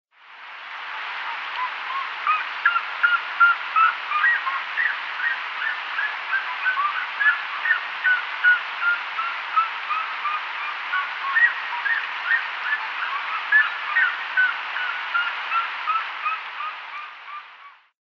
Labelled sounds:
Red-legged Seriema (Cariama cristata)
- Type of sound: song
- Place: Serrania de Los Caracoles, Maldonado, Uruguay
- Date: 2003-08-17